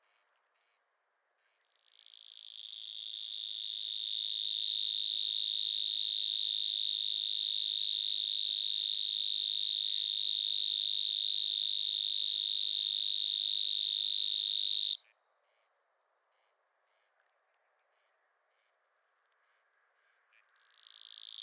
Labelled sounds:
Savi's Warbler (Locustella luscinioides)
- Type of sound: song